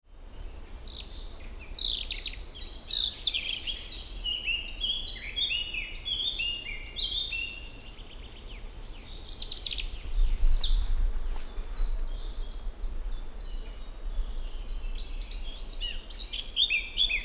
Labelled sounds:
Eurasian Blackcap (Sylvia atricapilla)
- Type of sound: song
- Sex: male
- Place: Gmina Dzierzgowo (near Szumsk), mławski, mazowieckie, Poland
- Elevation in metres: 170
- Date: 2017-05-26 08:30